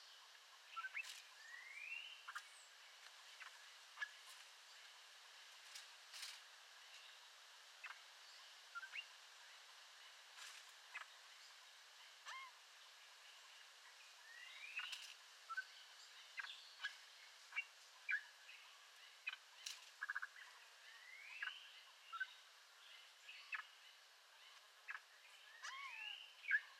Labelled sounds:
Blue Mockingbird (Melanotis caerulescens)